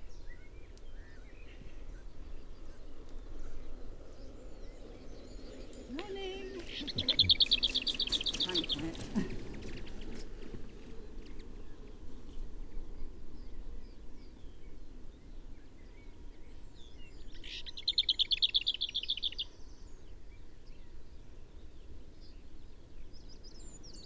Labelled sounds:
Lesser Whitethroat (Curruca curruca)
- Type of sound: song